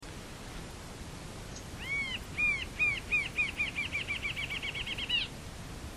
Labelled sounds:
Rufous-capped Antshrike (Thamnophilus ruficapillus)
- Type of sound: song
- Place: Banhado do Maçarico region, Rio Grande, Rio Grande do Sul, Brazil
- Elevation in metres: 2
- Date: 2011-07-11 9:00
- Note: After playback; in tall bushes amidst grasslands and wetlands